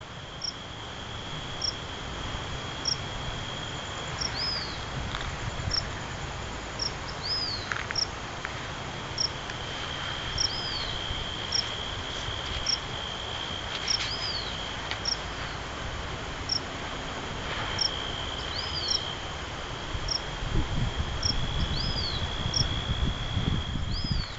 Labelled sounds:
White-tailed Nightjar (Hydropsalis cayennensis)
- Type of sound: song
- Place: 16 km w Barquisimeto, Venezuela
- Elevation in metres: 650
- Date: 2011-03-18
- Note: the cactus savanna on hills